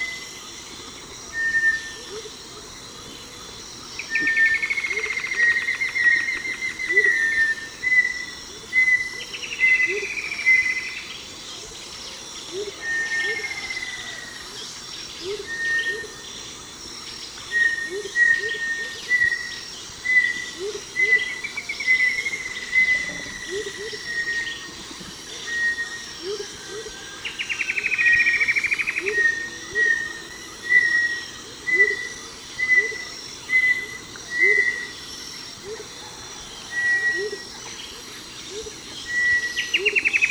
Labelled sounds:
Bartlett's Tinamou (Crypturellus bartletti)
- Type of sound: song